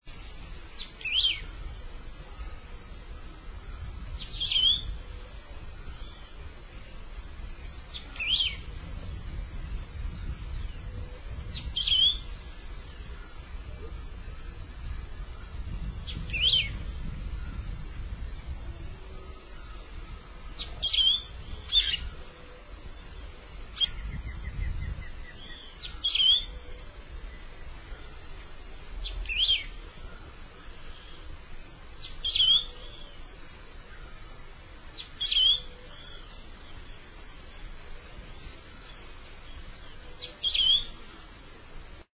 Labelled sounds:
Wedge-tailed Grass Finch (Emberizoides herbicola)
- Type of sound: song
- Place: Yacuma, Beni Department, Bolivia
- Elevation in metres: 190
- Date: 1998-10-04 06:00